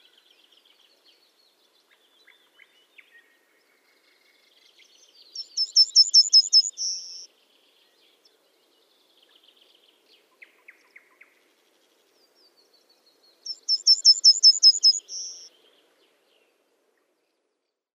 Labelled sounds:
Yellowhammer (Emberiza citrinella)
- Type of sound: song